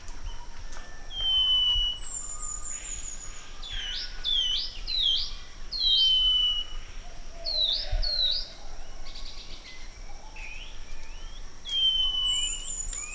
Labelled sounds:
Long-winged Antwren (Myrmotherula longipennis)
- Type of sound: song
- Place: Bolivia
- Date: 2006-08-18
- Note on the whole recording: track longipennis